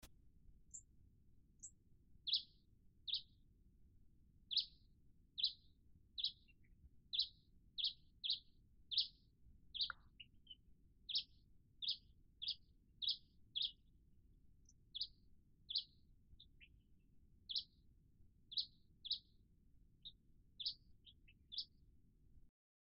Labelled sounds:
Whistler's Warbler (Phylloscopus whistleri)
- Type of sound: call
- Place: Dehradun, Dehradun, Uttarakhand, India
- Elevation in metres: 600
- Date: 2013-01-02 11:00